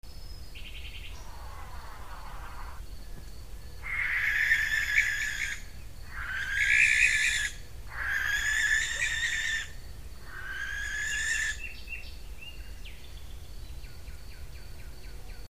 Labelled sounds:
Western Barn Owl (Tyto alba)
- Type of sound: flight call
- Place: arroyo algarbe, hinojos, huelva, andalucía, Spain
- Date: 2016-05-28
- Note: Grabada en un arroyo que linda entre un olivar con hierba en el suelo y un trigal